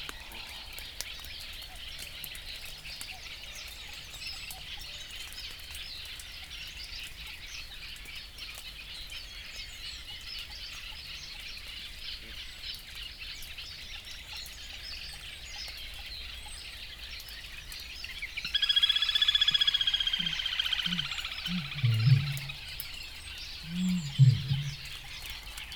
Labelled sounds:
Eurasian Bittern (Botaurus stellaris)
- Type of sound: song